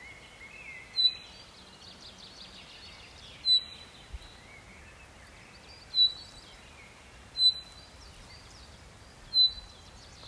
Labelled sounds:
Common Chaffinch (Fringilla coelebs)
- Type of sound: call